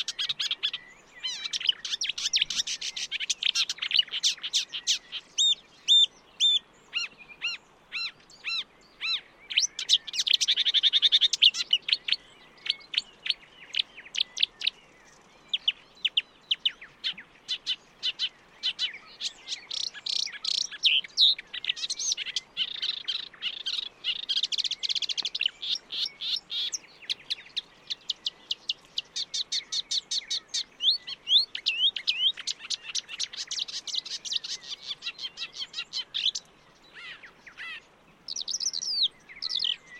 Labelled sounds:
Marsh Warbler (Acrocephalus palustris)
- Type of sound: song